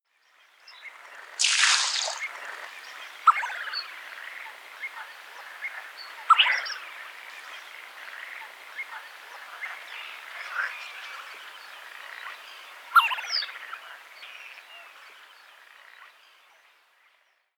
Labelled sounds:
Tufted Duck (Aythya fuligula)
- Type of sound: call
- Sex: male
- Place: Bemmel, Lingewaard, Gelderland, Netherlands
- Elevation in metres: 10
- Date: 2018-05-27 04:23
- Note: Two males flying in and starting to call three times. Sound file edited to remove most of the Spotted Crakes